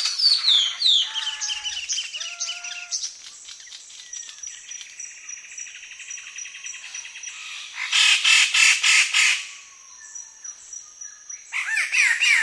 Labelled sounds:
Standardwing (Semioptera wallacii)